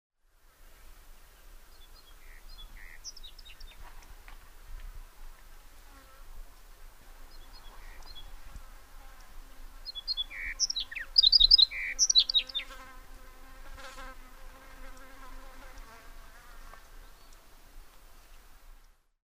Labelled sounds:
Redthroat (Pyrrholaemus brunneus)
- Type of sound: song
- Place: Ikara-Flinders Ranges National Park, South Australia, Australia
- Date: 2023-10-22 17:00